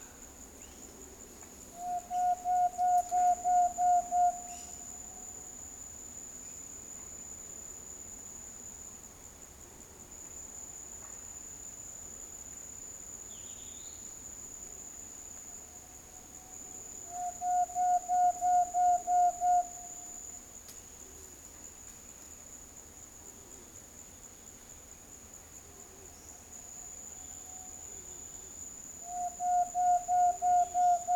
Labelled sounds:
Thrush-like Antpitta (Myrmothera campanisona)
- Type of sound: song